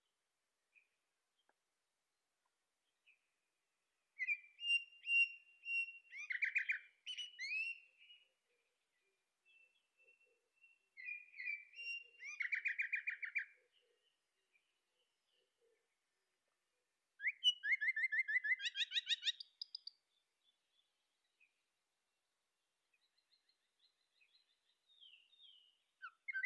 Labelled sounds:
Chinese Blackbird (Turdus mandarinus)
- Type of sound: song